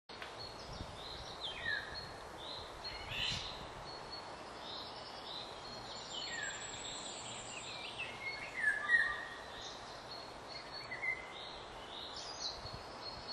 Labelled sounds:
Eurasian Golden Oriole (Oriolus oriolus)
- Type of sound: call, song
- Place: Lahovče, Cerklje na Gorenjskem, Kranj, Slovenia
- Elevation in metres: 360
- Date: 2017-05-06 12:30